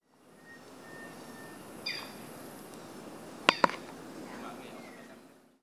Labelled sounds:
Red-collared Woodpecker (Picus rabieri)
- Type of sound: call
- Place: Bach Ma National Park, Vietnam
- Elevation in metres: 1000
- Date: 2013-09-04 16:00